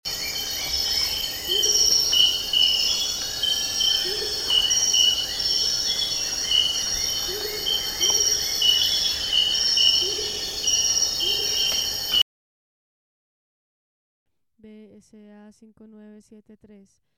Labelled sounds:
Citron-bellied Attila (Attila citriniventris)
- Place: PNN Chiribiquete, cunaré- Amú, Colombia
- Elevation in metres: 350
- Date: 2001-01-02